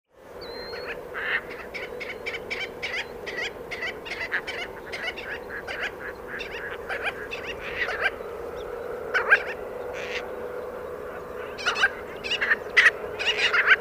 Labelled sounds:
Gull-billed Tern (Gelochelidon nilotica)
- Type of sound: call, flight call
- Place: Poe Road, Salton Sea, Imperial County, California, United States
- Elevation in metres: -70
- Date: 2015-04-28 10:35
- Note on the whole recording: two pairs, one pair in flight Caspian Tern just called a few times in background